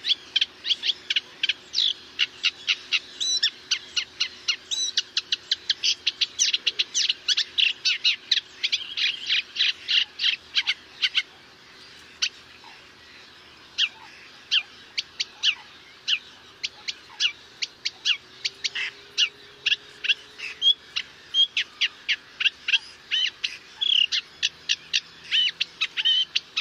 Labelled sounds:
African Reed Warbler (Acrocephalus baeticatus)
- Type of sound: song